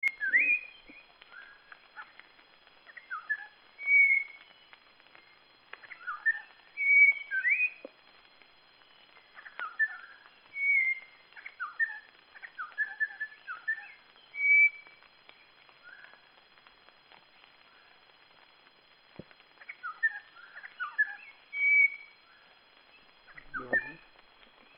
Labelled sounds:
Chorister Robin-Chat (Cossypha dichroa)
- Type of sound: song
- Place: Marutswa Forest, Bulwer, KwaZulu-Natal, South Africa
- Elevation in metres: 1500
- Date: 2018-12-26 06:36
- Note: mimicking first a Southern Boubou (Laniarius ferrugineus), and then a Black-headed Oriole (Oriolus larvatus)